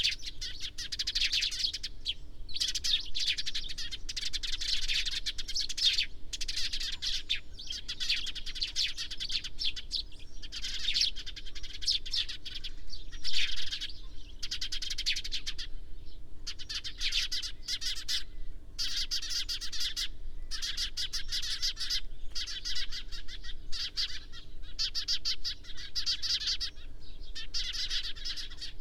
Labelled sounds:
Eurasian Tree Sparrow (Passer montanus)
- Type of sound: call